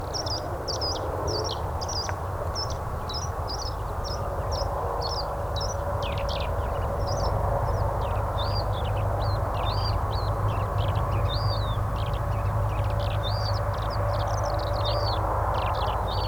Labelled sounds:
Asian Short-toed Lark (Alaudala cheleensis)
- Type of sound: call, song
- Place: Haixi, Qinghai, China
- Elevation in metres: 3100
- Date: 2013-06-05 18:00